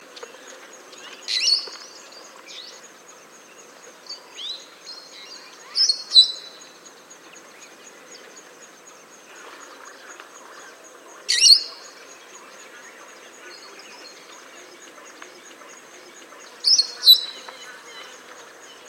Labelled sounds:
Meyer's Parrot (Poicephalus meyeri)
- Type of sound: song
- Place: Ruaha National Park, Iringa, Tanzania
- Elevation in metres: 1000
- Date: 2018-12-30 16:30